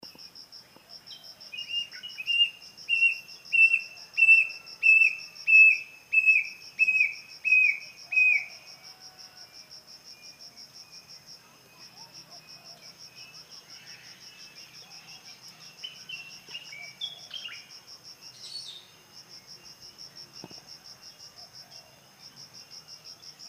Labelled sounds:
Brush Cuckoo (Cacomantis variolosus)
- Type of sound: song
- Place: Weda, Central Halmahera, North Maluku, Indonesia
- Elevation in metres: 5
- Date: 2016-10-08 07:00